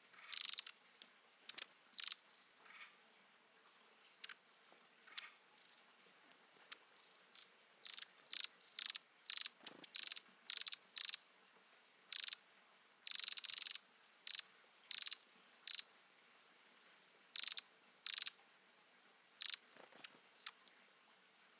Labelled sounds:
Long-tailed Tit (Aegithalos caudatus)